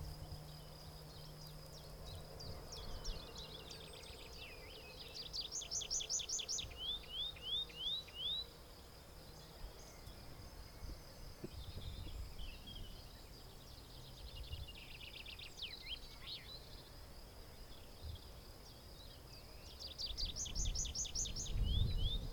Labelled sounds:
Tree Pipit (Anthus trivialis)
- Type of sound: song